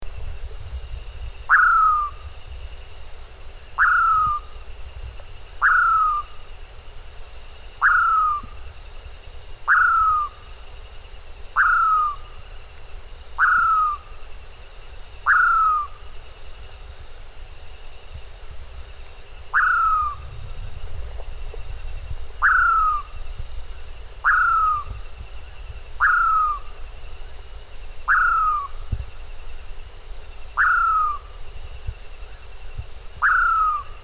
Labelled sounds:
Ocellated Poorwill (Nyctiphrynus ocellatus)
- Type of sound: song
- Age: adult
- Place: Forestal Belga (Cruce Caballero), San Pedro, Misiones, Argentina
- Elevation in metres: 420
- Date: 2019-10-10 22:00
- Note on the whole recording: Aves Argentinas/AOP (Informe Aves Forestal Belga: especie 10). BLL513/32. Entre los arroyos Persiguero y río Pepirí Guazú